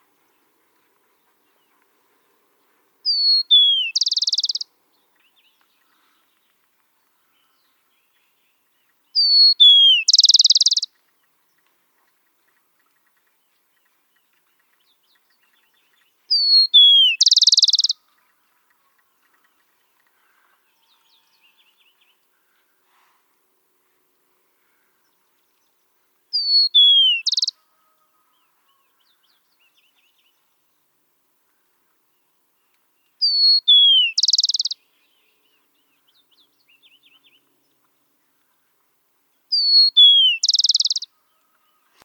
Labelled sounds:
Rufous-collared Sparrow (Zonotrichia capensis)
- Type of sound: Song